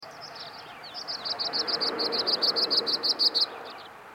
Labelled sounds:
Tree Swallow (Tachycineta bicolor)
- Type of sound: alarm call
- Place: Revelstoke, Columbia-Shuswap, British Columbia, Canada
- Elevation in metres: 440
- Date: 2016-06-11 10:30